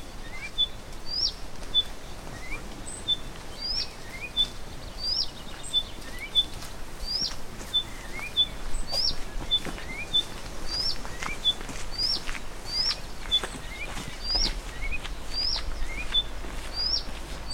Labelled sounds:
Blyth's Reed Warbler (Acrocephalus dumetorum)
- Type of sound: song